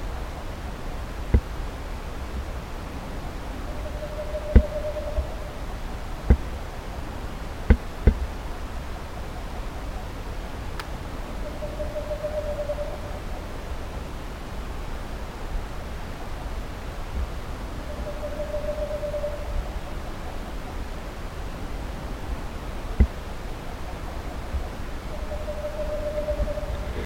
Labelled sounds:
Western Screech Owl (Megascops kennicottii)
- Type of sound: song